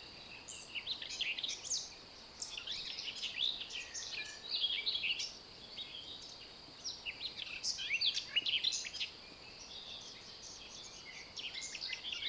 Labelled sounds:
Common Whitethroat (Curruca communis)